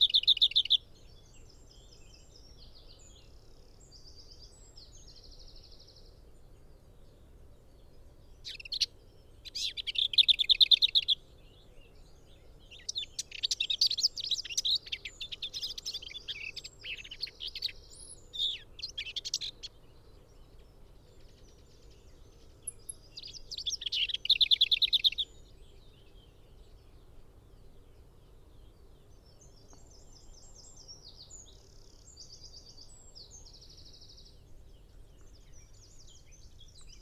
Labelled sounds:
Lesser Whitethroat (Curruca curruca)
- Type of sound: song